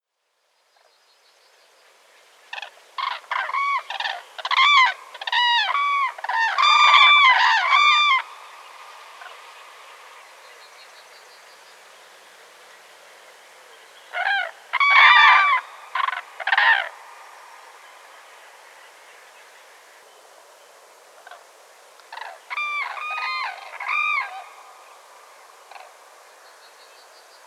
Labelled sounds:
Common Crane (Grus grus)
- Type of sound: call, flight call
- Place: Tromsdalen, Verdal, Nord-Trøndelag, Norway
- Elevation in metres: 260
- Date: 2015-05-18 06:00